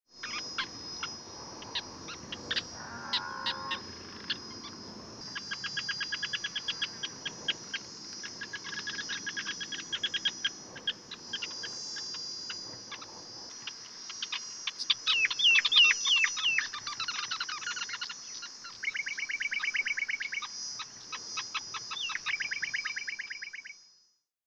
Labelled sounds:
Sociable Weaver (Philetairus socius)
- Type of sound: call
- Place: Namibgrens area, Namibia
- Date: 2016-11-06 11:00